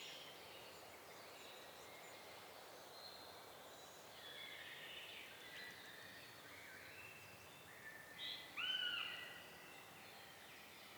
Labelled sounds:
Northern Goshawk (Accipiter gentilis)
- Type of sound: call